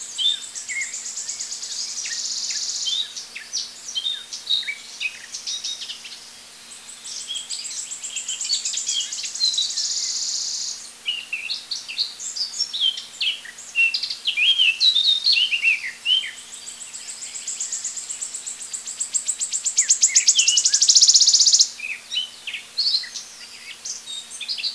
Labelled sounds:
Eurasian Blackcap (Sylvia atricapilla)
- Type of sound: song